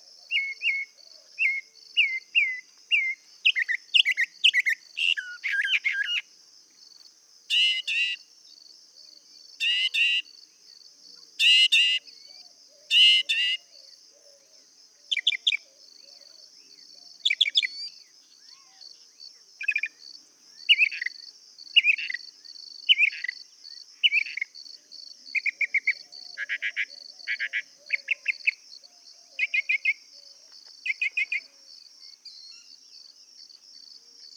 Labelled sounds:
Northern Mockingbird (Mimus polyglottos)